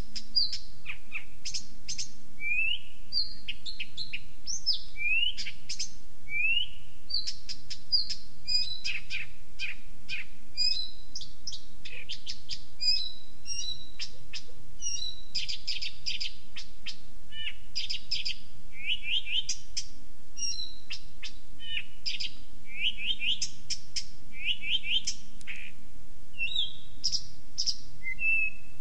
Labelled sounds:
Blyth's Reed Warbler (Acrocephalus dumetorum)
- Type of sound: song